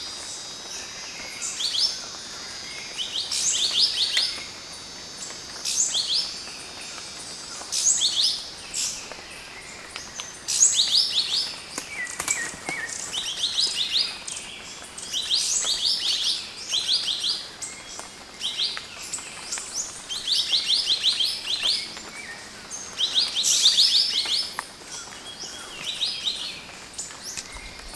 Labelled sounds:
Black-faced Grosbeak (Caryothraustes poliogaster)
- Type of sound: call, song
- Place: Finca Las Nubes, Alta Verapaz, Guatemala
- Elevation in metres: 900
- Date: 2017-05-13 07:00